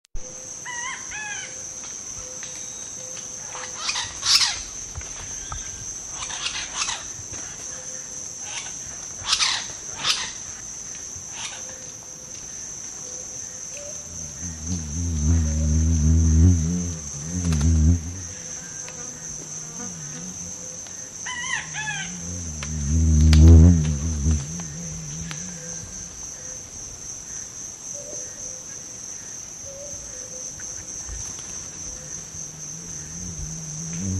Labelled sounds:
Scaly-breasted Woodpecker (Celeus grammicus)
- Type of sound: call
- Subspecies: verreauxii
- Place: Allpahuayo-Mishana Reserve, Loreto, Peru
- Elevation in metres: 100
- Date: 2006-01-30